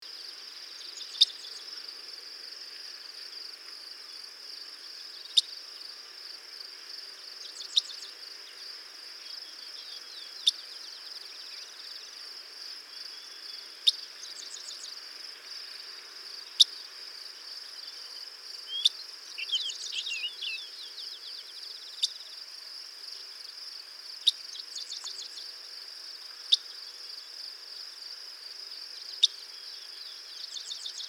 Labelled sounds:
Dickcissel (Spiza americana)
- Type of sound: call, song
- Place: Kasota Prairie, Le Sueur, Minnesota, United States
- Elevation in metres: 240
- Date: 2013-07-13 10:09